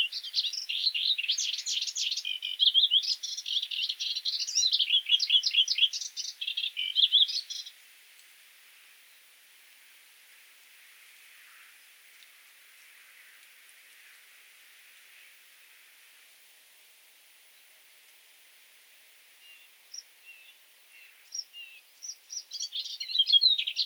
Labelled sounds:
Melodious Warbler (Hippolais polyglotta)
- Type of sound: song